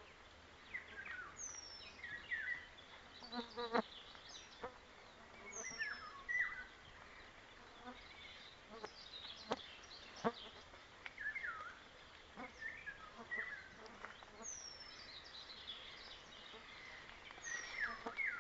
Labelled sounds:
Eurasian Penduline Tit (Remiz pendulinus)